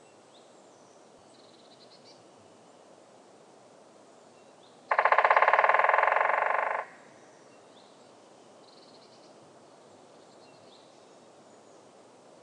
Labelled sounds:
White-backed Woodpecker (Dendrocopos leucotos)
- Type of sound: drumming